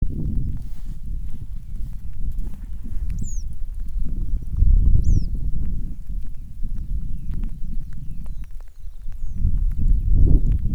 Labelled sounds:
Red-throated Pipit (Anthus cervinus)
- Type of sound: flight call
- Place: Sursky District, Ulyanovskaya oblast', Russian Federation
- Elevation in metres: 110
- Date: 2018-05-22 09:00